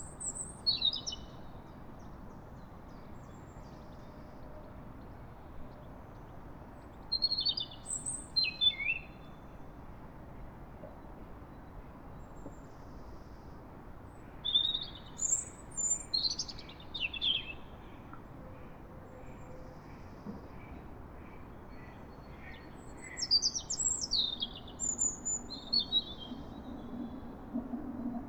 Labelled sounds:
European Robin (Erithacus rubecula)
- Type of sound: song